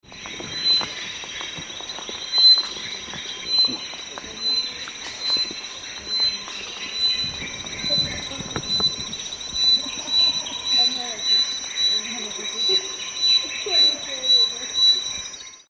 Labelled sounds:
Jameson's Wattle-eye (Platysteira jamesoni)
- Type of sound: song
- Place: Ikuywa River, Kakamega Forest, Kenya
- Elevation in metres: 1600
- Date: 2017-03-30 07:50